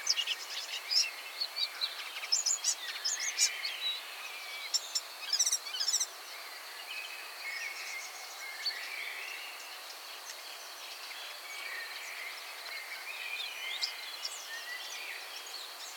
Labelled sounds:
Icterine Warbler (Hippolais icterina)
- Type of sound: song